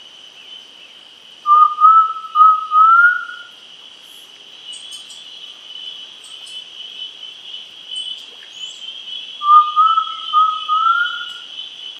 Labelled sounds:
Undulated Tinamou (Crypturellus undulatus)
- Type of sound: song
- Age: adult
- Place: Britânia, Goiás, Brazil
- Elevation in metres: 280
- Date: 2019-10-05 11:15